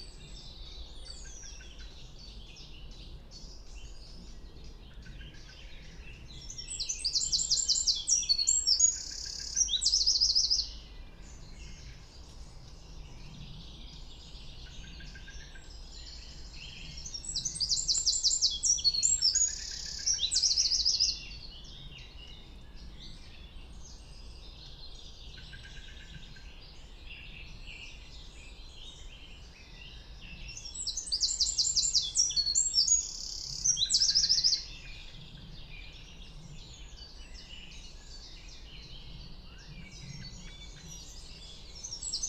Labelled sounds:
Eurasian Wren (Troglodytes troglodytes)
- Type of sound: song